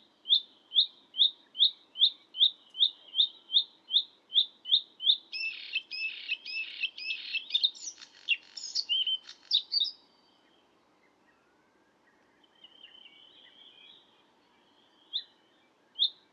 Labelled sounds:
Bluethroat (Luscinia svecica)
- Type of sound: song